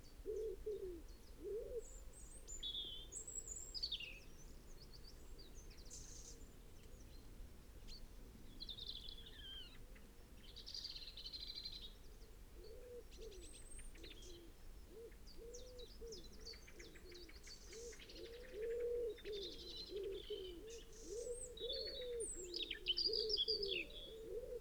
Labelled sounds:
European Robin (Erithacus rubecula)
- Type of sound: song
- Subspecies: melophilus
- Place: Ryedale District (near West Lutton), North Yorkshire, England, United Kingdom
- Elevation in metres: 100
- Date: 2021-09-10 07:19